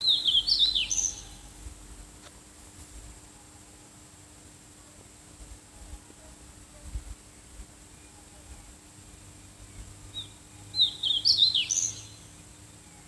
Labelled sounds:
Pied Bush Chat (Saxicola caprata)
- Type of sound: call, song
- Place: Kadapa, Andhra Pradesh, India
- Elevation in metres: 160
- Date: 2019-05-31 19:00
- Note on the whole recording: Two males were on on a territorial duet from different parts of the play ground